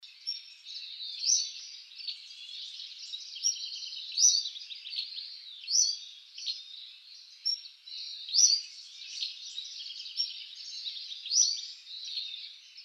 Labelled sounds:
Cordilleran Flycatcher (Empidonax occidentalis)
- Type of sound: dawn song
- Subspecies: hellmayri
- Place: Lower Penstemon CG, South Hills, Idaho, United States
- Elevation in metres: 2000
- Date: 2018-06-13 04:30